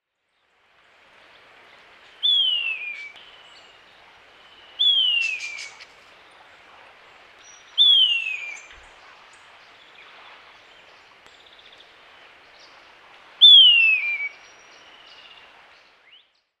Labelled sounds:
Shining Bronze Cuckoo (Chrysococcyx lucidus)
- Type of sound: call
- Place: South Bruny, Tasmania, Australia
- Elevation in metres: 0
- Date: 2014-11-20 07:30